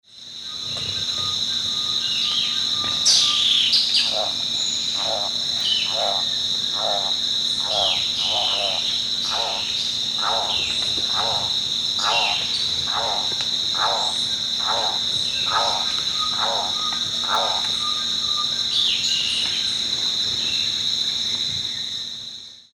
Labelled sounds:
Golden-collared Toucanet (Selenidera reinwardtii)
- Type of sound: song
- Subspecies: reinwardtii
- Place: Pastaza: Churunalpi, 5 km N Canelos, Ecuador
- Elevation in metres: 600
- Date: 1996-09-12 7:46